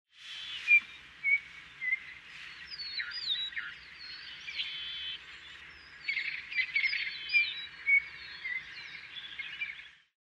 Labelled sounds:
Chinspot Batis (Batis molitor)
- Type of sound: song
- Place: Polokwane Game Reserve, Polokwane, Limpopo, South Africa
- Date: 2013-02-04 07:00